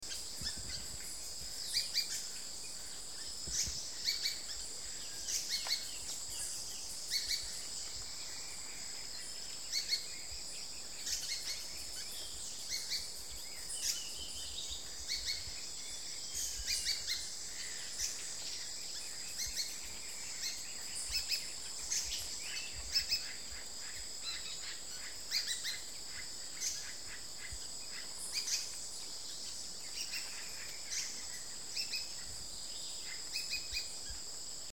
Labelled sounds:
Cinnamon-crested Spadebill (Platyrinchus saturatus)
- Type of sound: song?
- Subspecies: saturatus
- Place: Saül, French Guiana
- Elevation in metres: 230
- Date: 2006-01-01 15:00